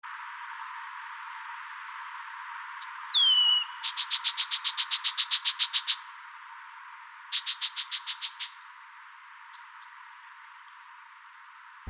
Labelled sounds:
Red-winged Blackbird (Agelaius phoeniceus)
- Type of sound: flight call
- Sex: male
- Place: Huntington, Suffolk County, New York, United States
- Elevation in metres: 10
- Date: 2016-03-08 16:00